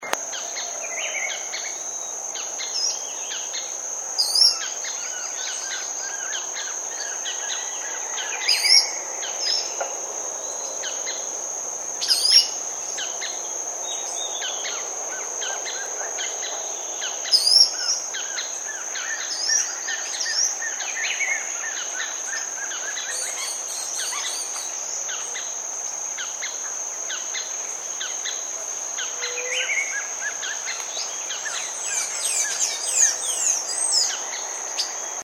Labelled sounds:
Hoary-throated Spinetail (Synallaxis kollari)
- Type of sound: song
- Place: Roraima. Rio Uraricoera. Ferry on RR-319, Brazil
- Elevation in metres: 70
- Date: 2001-07-13 09:07
- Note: dense riverine vegetation - different individual (a third) from those recorded in XC317474 and XC317475 - a further 200 m away - 2 individuals present